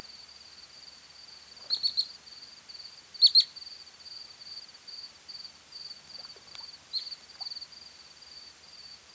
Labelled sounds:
Wood Sandpiper (Tringa glareola)
- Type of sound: call, flight call, nocturnal flight call
- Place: Safawi, Al-Badiah Ash-Shamaliyah District, Mafraq Governorate, Jordan
- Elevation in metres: 700
- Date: 2023-04-02 22:10